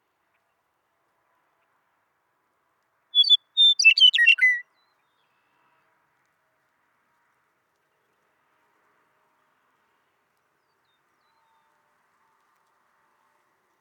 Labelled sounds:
Western Meadowlark (Sturnella neglecta)
- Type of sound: song